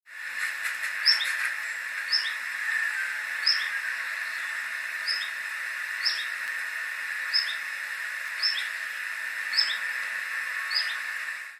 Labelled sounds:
Common Chiffchaff (Phylloscopus collybita)
- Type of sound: call
- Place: D Meckenbeuren FN, Germany
- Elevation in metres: 435
- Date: 2001-07-01
- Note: M ad breeding bird video-sound